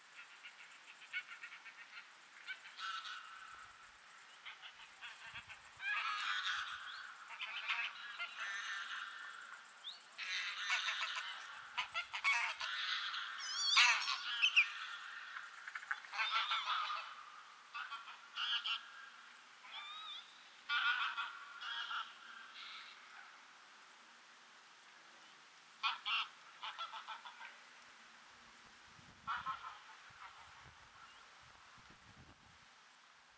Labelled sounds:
Greylag Goose (Anser anser)
- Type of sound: flight call
- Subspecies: anser
- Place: Storøykilen, Bærum, Akershus, Norway
- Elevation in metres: 0
- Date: 2017-08-17 18:00
- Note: Two small flocks flying over, first distant then nearby